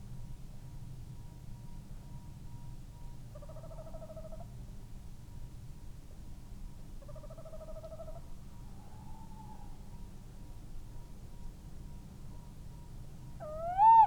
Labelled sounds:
Tawny Owl (Strix aluco)
- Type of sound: song